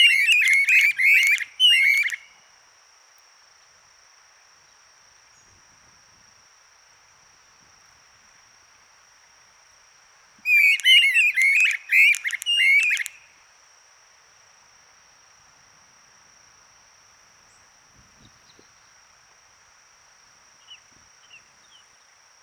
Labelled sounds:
Streamer-tailed Tyrant (Gubernetes yetapa)